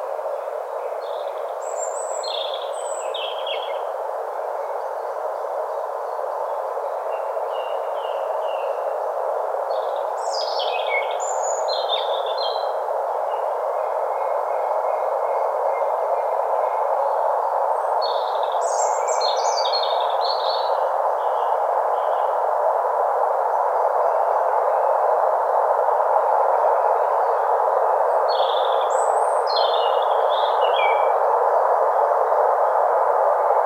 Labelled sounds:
European Robin (Erithacus rubecula)
- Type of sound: song